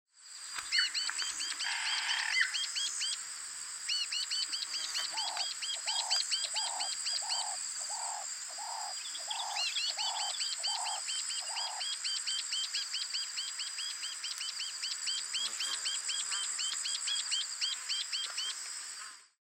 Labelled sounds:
Levaillant's Cisticola (Cisticola tinniens)
- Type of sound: call
- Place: Chitunta plain, Mwinilunga, North-Western province, Zambia
- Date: 2019-09-23 16:00